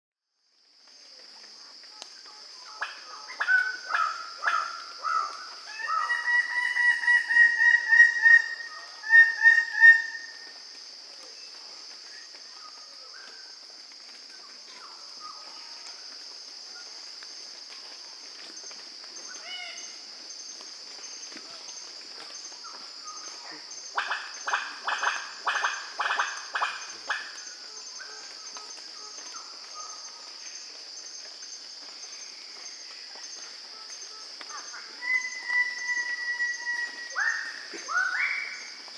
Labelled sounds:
Lesser Bird-of-paradise (Paradisaea minor)
- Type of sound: song
- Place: near Malagufuk, Klasow Valley, Sorong, Papua Barat, Indonesia
- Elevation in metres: 100
- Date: 2019-08-19 07:00
- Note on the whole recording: Several males singing at lek